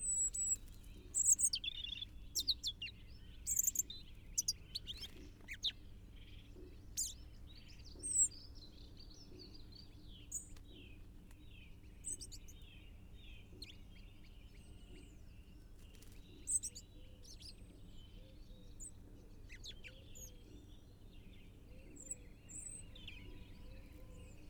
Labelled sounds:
European Robin (Erithacus rubecula)
- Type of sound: song